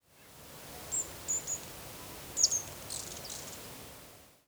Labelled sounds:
Green-backed Firecrown (Sephanoides sephaniodes)
- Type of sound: call
- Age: adult
- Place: Mahuida - Sendero Guayacan, Chile
- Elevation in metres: 1000
- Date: 2024-04-08 09:30
- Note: ZOOM0001 - Picaflor chico.wav